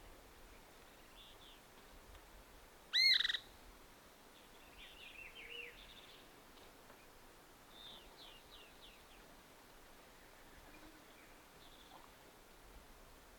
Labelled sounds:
Cliff Flycatcher (Hirundinea ferruginea)
- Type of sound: call
- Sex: female, male
- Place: airstrip Cerro San Simon, Itenez, Beni Department, Bolivia
- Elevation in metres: 500
- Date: 2021-05-16 08:47
- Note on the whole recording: in serrado habitat, on sharp edge (cliff) of the cerro